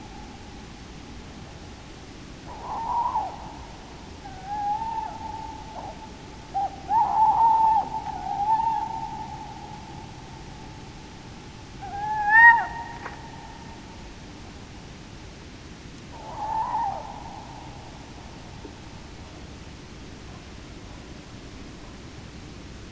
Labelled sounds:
Tawny Owl (Strix aluco)
- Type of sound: song